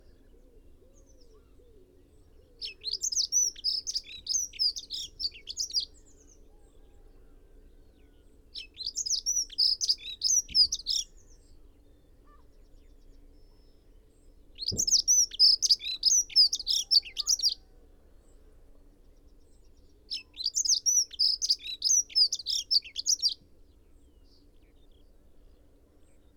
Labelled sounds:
Dunnock (Prunella modularis)
- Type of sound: song
- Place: Ryedale District (near Helperthorpe), North Yorkshire, England, United Kingdom
- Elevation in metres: 80
- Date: 2017-04-16 07:21